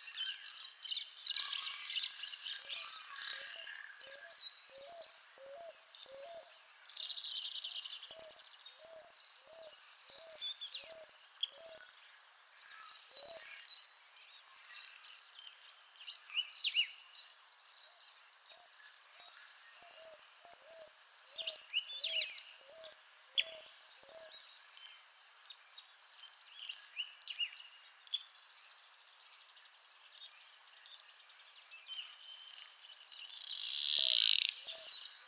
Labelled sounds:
White-tipped Plantcutter (Phytotoma rutila)
- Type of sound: song
- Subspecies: angustirostris
- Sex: male
- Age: adult
- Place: Reserva Paraba Frente Roja (Armonia), Departamento de Cochabamba, Bolivia
- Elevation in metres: 1500
- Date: 2021-11-22 05:54
- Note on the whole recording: two calls or short songs